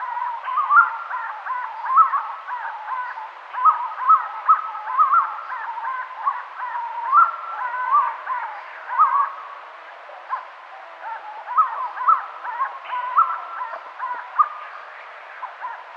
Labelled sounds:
Striated Laughingthrush (Grammatoptila striata)
- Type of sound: call
- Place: Below Bompu Camp Eaglenest WLS, India
- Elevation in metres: 1300
- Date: 2024-02-20 06:30